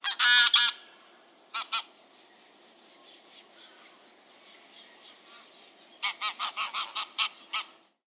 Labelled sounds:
Greylag Goose (Anser anser)
- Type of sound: flight call
- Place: Stora Tuvan, Umeå, Västerbottens län, Sweden
- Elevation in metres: 0
- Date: 2021-08-06 07:00